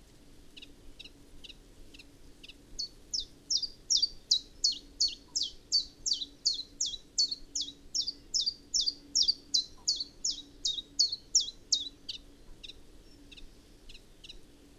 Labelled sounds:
Common Chiffchaff (Phylloscopus collybita)
- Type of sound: song